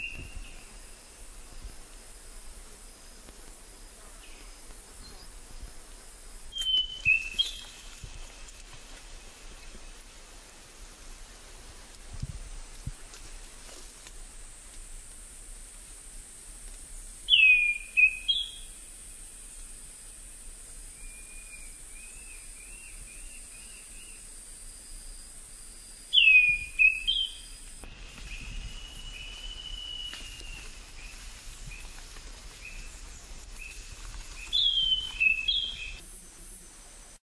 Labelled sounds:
Greenish Schiffornis (Schiffornis virescens)
- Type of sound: song